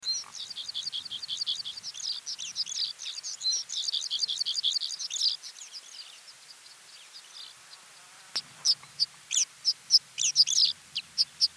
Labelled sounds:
Blyth's Pipit (Anthus godlewskii)
- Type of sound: song
- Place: Barig, rocky slopes, Nariinteel, Övörkhangai, Mongolia
- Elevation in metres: 2700
- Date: 2017-05-31 10:19